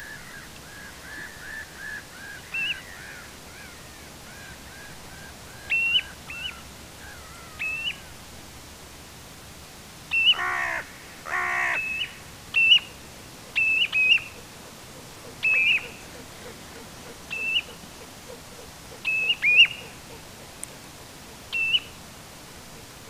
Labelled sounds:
Common Ringed Plover (Charadrius hiaticula)
- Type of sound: nocturnal flight call
- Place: Ireland (near Ballyvoge), Cork, County Cork, Ireland
- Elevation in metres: 50
- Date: 2021-08-29 05:00